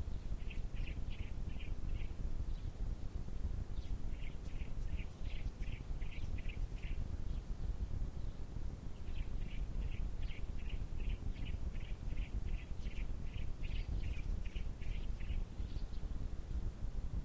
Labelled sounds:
Yellow-breasted Apalis (Apalis flavida)
- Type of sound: song